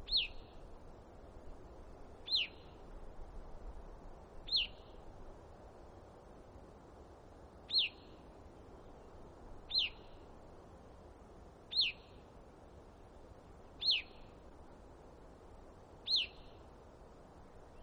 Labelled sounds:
Grey-cheeked Thrush (Catharus minimus)